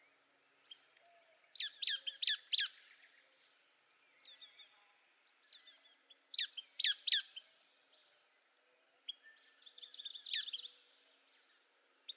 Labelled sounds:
Brown-headed Nuthatch (Sitta pusilla)
- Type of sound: call